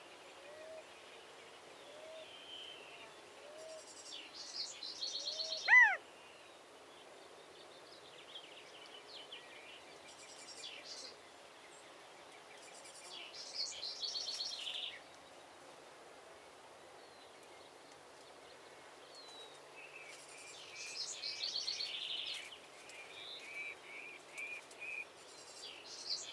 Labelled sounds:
California Quail (Callipepla californica)
- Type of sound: call